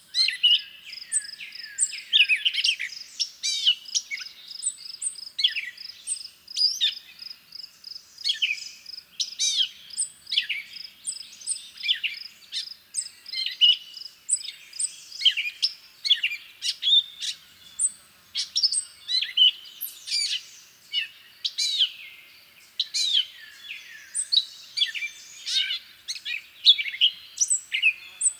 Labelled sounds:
Grey Catbird (Dumetella carolinensis)